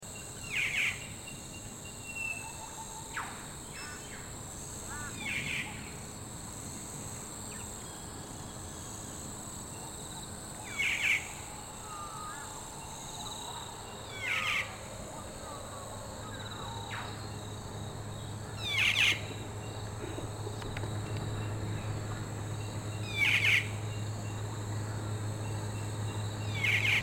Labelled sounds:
Black-faced Cuckooshrike (Coracina novaehollandiae)
- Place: Bilambil Heights, New South Wales, Australia
- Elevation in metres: 0
- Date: 2021-01-22 07:30
- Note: A bird calling from above a forest track beside the broadwater